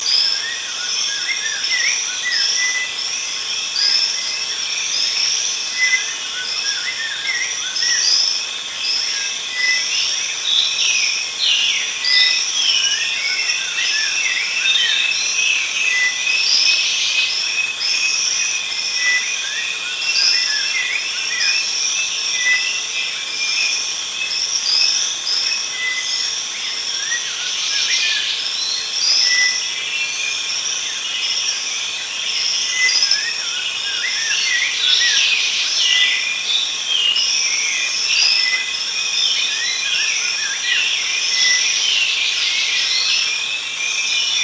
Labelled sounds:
African Hill Babbler (Sylvia abyssinica)
- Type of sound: song
- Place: Kisinga Rugaro Forest Reserve (aka - Kisinga Lugano), Tanzania
- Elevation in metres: 2160
- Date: 1992-02-08 06:30